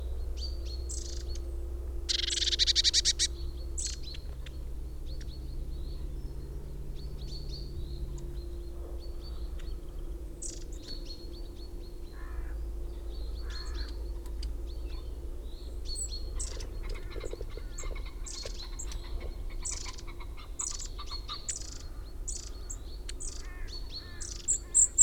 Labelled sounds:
Long-tailed Tit (Aegithalos caudatus)
- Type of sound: call
- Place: Ryedale District (near West Lutton), North Yorkshire, England, United Kingdom
- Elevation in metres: 100
- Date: 2011-03-02 08:01
- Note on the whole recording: Long-tailed tit calls soundscape ... not filtered ... parabolic ... background noise